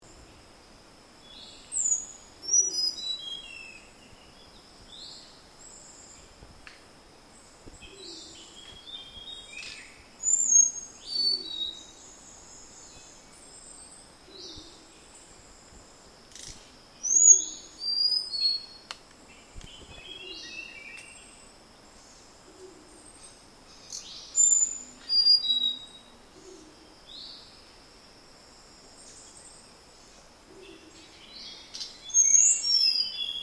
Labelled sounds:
White-throated Jungle Flycatcher (Vauriella albigularis)
- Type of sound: song
- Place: Negros; Patag, Philippines
- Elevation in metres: 840
- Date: 2010-05-16
- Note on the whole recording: Previously published on AVoCet as AV10823. Certainty: 100%. ID determined by: not specifically indicated; recordist normally sees birds recorded and indicates if any question. GPS: recordist's estimate